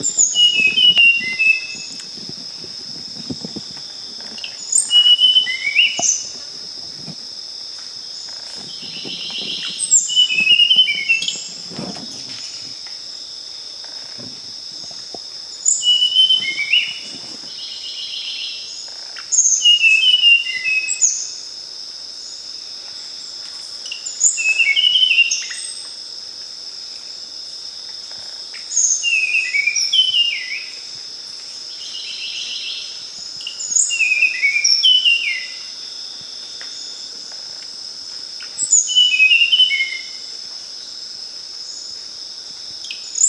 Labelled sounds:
Sulawesi Blue Flycatcher (Cyornis omissus)
- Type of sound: song
- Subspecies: omissus
- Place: North Lore, Poso, Central Sulawesi, Indonesia
- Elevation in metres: 1100
- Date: 2013-09-17 08:00